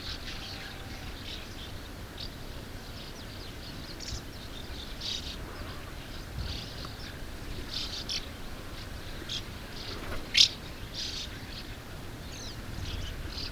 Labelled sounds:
Sand Martin (Riparia riparia)